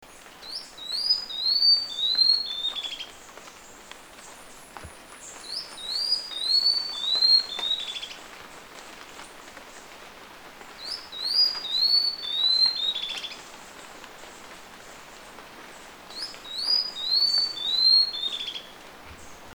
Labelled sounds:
Dusky Leaftosser (Sclerurus obscurior)
- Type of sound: song
- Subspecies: andinus
- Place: Parque Nacional Yacambú, Lara, Venezuela
- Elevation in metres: 1700
- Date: 2009-12-26 09:05